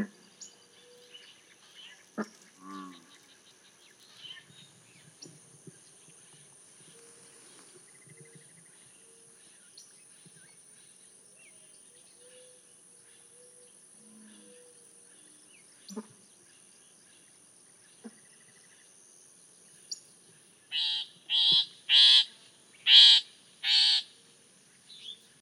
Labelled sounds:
Loggerhead Shrike (Lanius ludovicianus)
- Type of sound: call